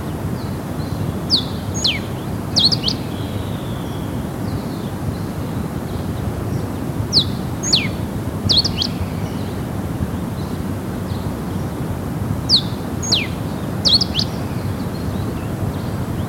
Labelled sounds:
Apurimac Brushfinch (Atlapetes forbesi)
- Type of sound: song